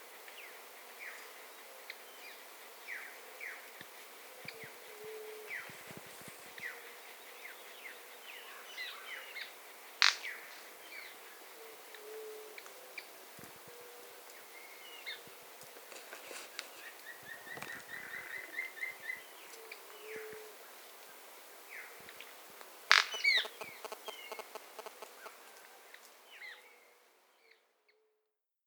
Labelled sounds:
White-bearded Manakin (Manacus manacus)
- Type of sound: song